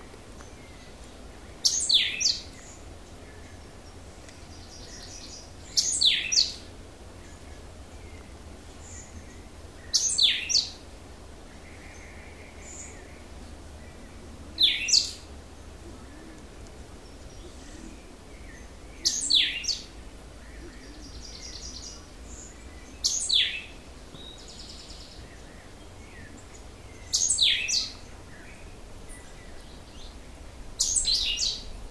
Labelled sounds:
Orange-billed Nightingale-Thrush (Catharus aurantiirostris)
- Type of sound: song